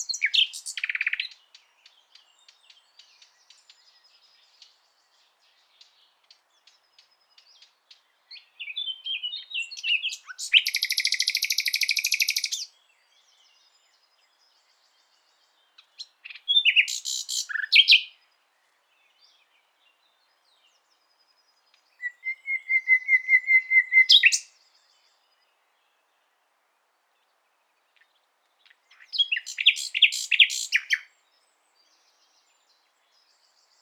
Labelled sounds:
Common Nightingale (Luscinia megarhynchos)
- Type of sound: song